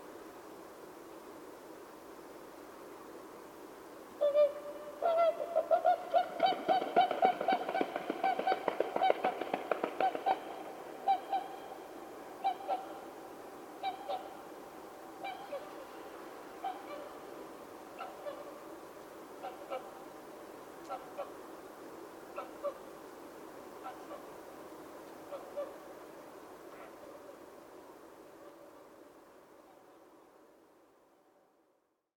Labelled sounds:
Whooper Swan (Cygnus cygnus)